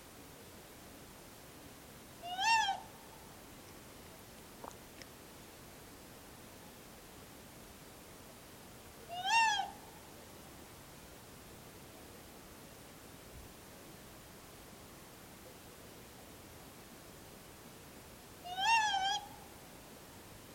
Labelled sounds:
Boreal Owl (Aegolius funereus)
- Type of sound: call